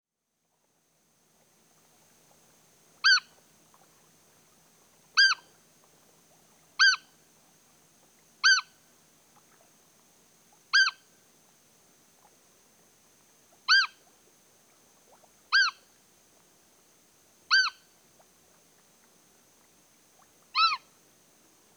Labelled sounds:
Black-tailed Godwit (Limosa limosa)
- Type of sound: alarm call, call
- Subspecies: melanuroides
- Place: Jiuduansha Wetland National Nature Reserve, Shanghai, China
- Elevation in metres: 0
- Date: 2023-09-08 04:45